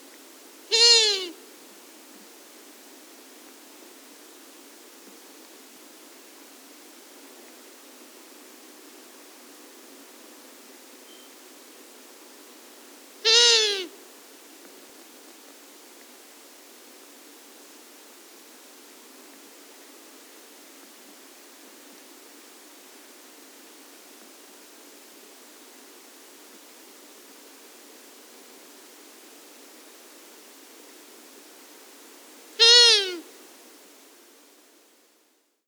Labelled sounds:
Long-eared Owl (Asio otus)
- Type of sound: call